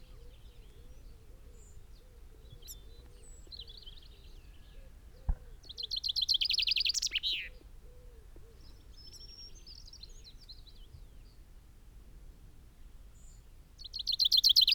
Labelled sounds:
Common Chaffinch (Fringilla coelebs)
- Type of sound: call, song
- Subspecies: coelebs
- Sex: male
- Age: adult
- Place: Ryedale District, (near Helperthorpe), North Yorkshire, England, United Kingdom
- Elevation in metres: 90
- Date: 2021-03-20 08:00